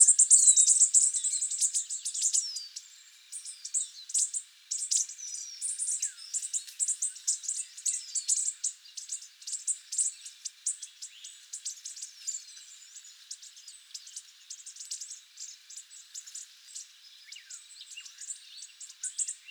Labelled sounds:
American Bushtit (Psaltriparus minimus)
- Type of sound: call
- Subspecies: melanotis
- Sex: female, male
- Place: San Juan del Estado, San Juan del Estado, Oaxaca, Mexico
- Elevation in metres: 1900
- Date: 2021-07-23 08:30